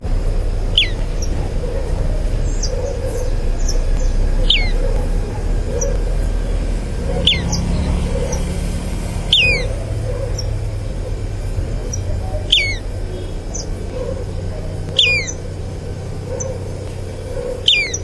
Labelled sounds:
Small-billed Elaenia (Elaenia parvirostris)
- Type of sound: song
- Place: Costanera Sur, Salto ciudad, Uruguay
- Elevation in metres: 30
- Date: 2012-02-11 07:00